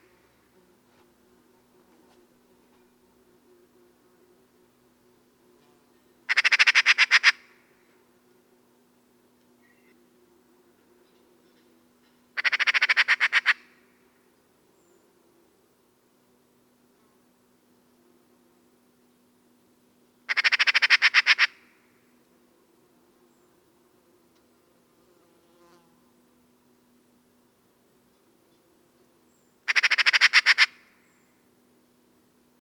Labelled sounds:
Eurasian Magpie (Pica pica)
- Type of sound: call